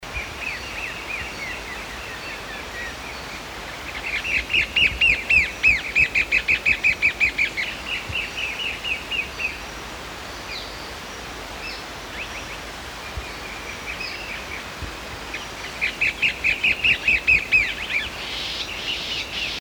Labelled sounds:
Silvery-flanked Antwren (Myrmotherula luctuosa)
- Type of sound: song
- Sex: male
- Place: Reserva Natural da Vale - Linhares, Espirito Santo, Brazil
- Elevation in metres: 70
- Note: There are two birds singing on this track - the bird in the foreground was a male. The other bird could have been the female that it was with, or another male